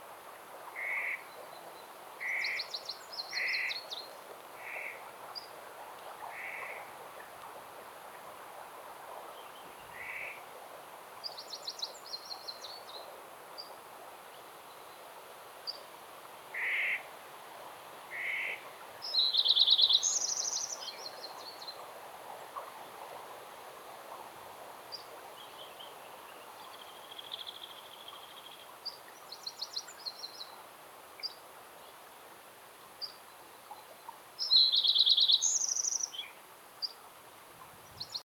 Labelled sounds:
Lincoln's Sparrow (Melospiza lincolnii)
- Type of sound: song